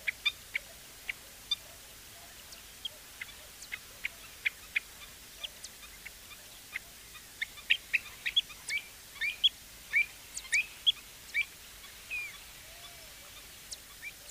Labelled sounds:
Pied Avocet (Recurvirostra avosetta)
- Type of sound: call